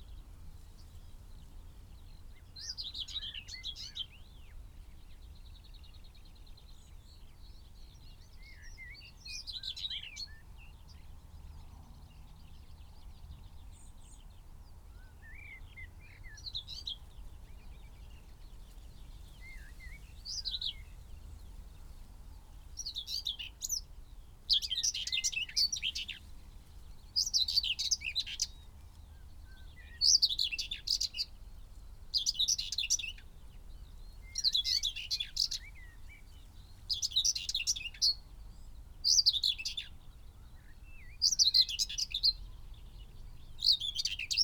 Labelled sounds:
Common Whitethroat (Curruca communis)
- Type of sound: song